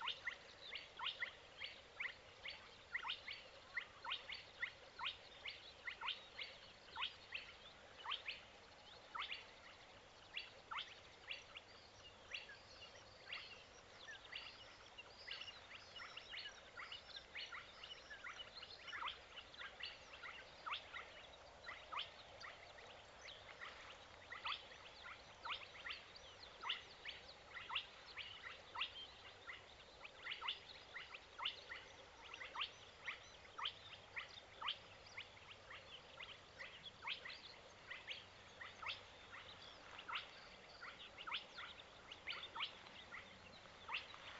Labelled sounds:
Spotted Crake (Porzana porzana)
- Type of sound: song